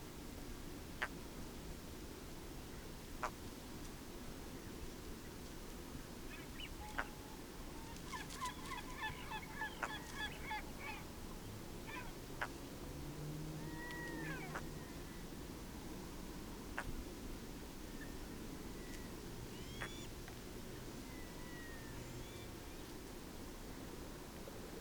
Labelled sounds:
Willow Ptarmigan (Lagopus lagopus)